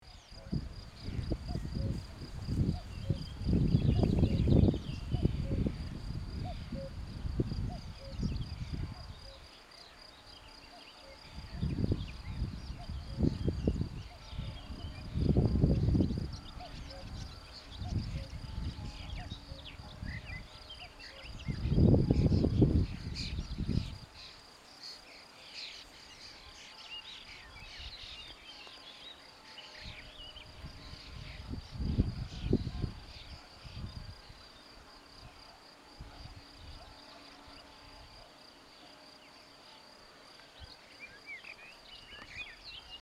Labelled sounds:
Common Cuckoo (Cuculus canorus)
- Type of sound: song
- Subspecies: canorus
- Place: Toky, Pidvolochys'kyi district, Ternopil's'ka oblast, Ukraine
- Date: 2017-05-28 11:35